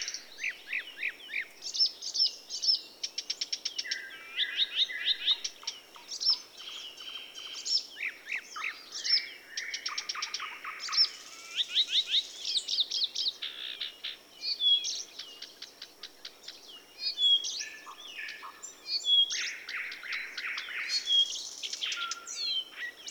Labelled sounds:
Blyth's Reed Warbler (Acrocephalus dumetorum)